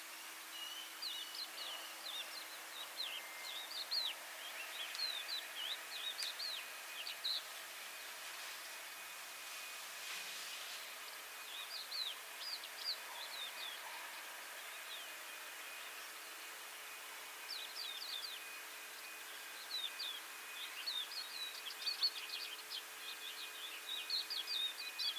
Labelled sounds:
Crested Lark (Galerida cristata)
- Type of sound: song
- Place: Alt Camp (near El Pla de Santa Maria), Tarragona, Catalunya, Spain
- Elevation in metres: 320
- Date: 2020-09-21 08:00
- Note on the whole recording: +dB; high-pass filtered (2500Hz)